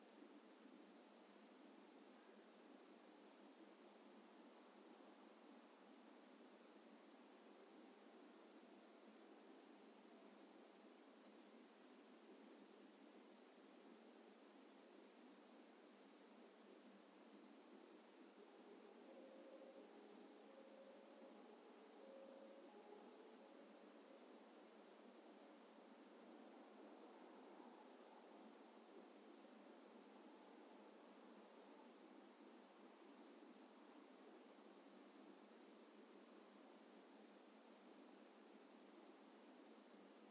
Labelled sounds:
Common Blackbird (Turdus merula)
- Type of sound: call
- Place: Bobingen / Schwettinger -in Bayern, Germany
- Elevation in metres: 516
- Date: 2020-11-22